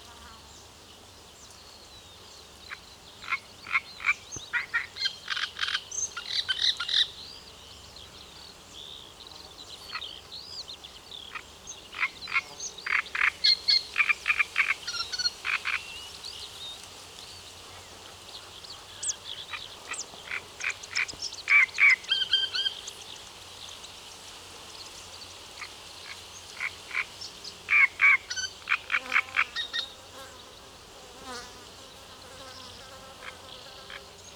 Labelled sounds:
Great Reed Warbler (Acrocephalus arundinaceus)
- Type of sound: song